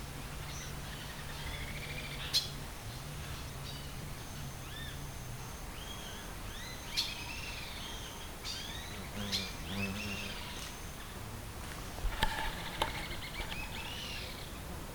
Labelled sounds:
Rufous-tailed Jacamar (Galbula ruficauda)
- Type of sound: song
- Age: adult
- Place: Araguaína, Tocantins Chácara do Pedro Araujo, Brazil
- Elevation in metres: 220
- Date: 2023-07-11 9:55
- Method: in the hand